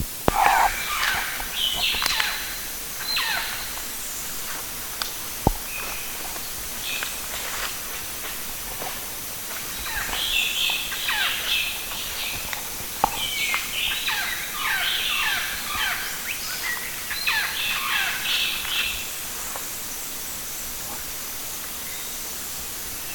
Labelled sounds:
St. Lucia Amazon (Amazona versicolor)
- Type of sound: Call
- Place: Quilesse Forest Reserve, west of Micoud, St. Lucia, St Lucia
- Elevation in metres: 270
- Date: 1994-04-25
- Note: Perched?